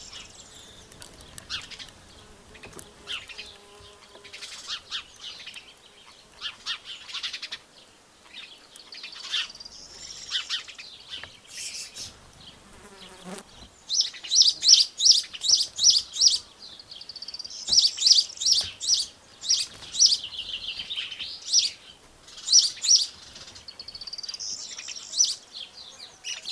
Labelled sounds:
House Sparrow (Passer domesticus)